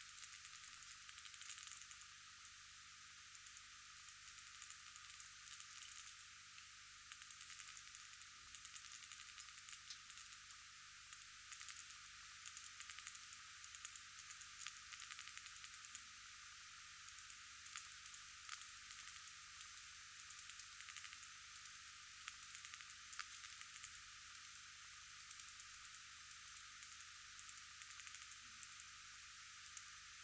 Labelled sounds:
Sickle-bearing Bush-cricket (Phaneroptera falcata)
- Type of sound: calling song